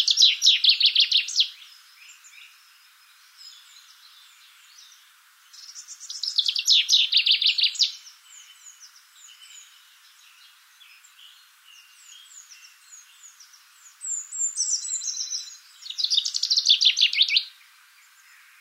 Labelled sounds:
Common Chaffinch (Fringilla coelebs)
- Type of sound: song